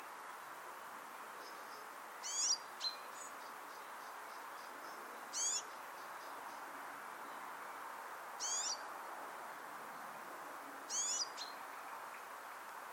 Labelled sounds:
European Serin (Serinus serinus)
- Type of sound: call
- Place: Hägendorf, Olten, Solothurn, Switzerland
- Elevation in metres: 500
- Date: 2015-05-06 19:42
- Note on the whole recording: perched on a tree